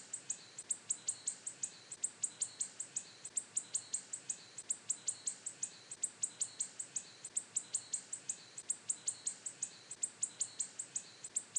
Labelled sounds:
Wood Warbler (Phylloscopus sibilatrix)
- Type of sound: song